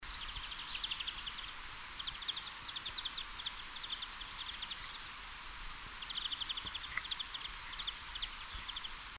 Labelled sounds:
European Greenfinch (Chloris chloris)
- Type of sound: call
- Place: Meadow Nannhofen, Oberbayern, Bayern, Germany
- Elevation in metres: 550
- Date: 2018-03-21 08:30